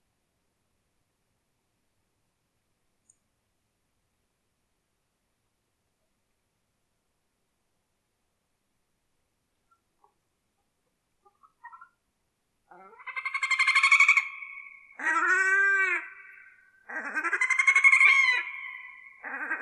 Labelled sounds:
Red-necked Grebe (Podiceps grisegena)